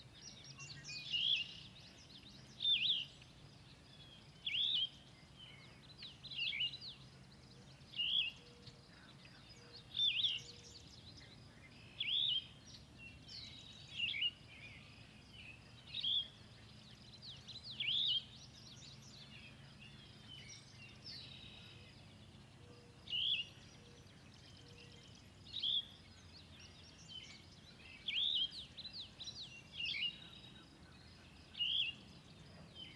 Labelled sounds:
Yellow-throated Vireo (Vireo flavifrons)
- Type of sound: song
- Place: Hosah Park (near Zion), Lake County, Illinois, United States
- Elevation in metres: 180
- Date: 2020-07-03 06:00